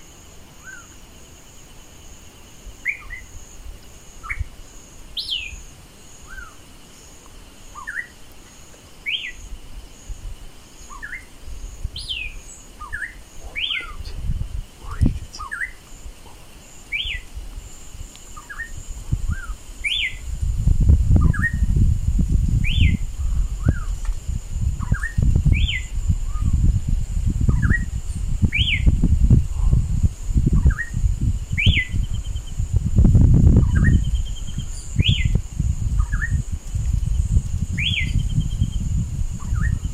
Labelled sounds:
Rosy Thrush-tanager (Rhodinocichla rosea)
- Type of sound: begging call